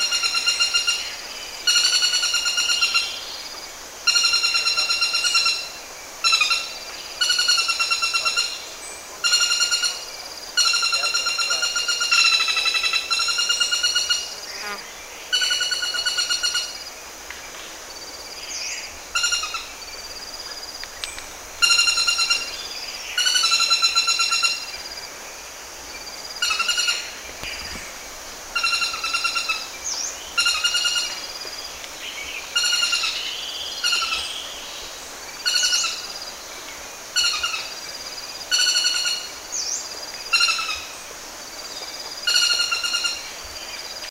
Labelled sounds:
Greater Flameback (Chrysocolaptes guttacristatus)
- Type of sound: call